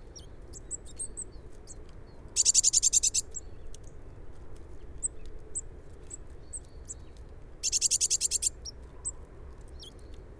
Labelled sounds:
Eurasian Blue Tit (Cyanistes caeruleus)
- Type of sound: call